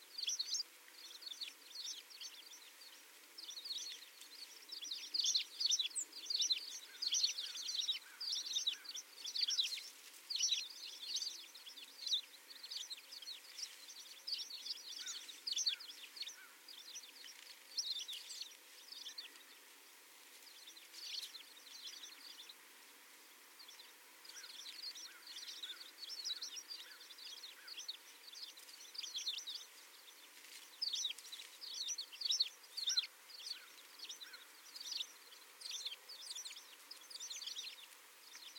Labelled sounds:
American Tree Sparrow (Spizelloides arborea)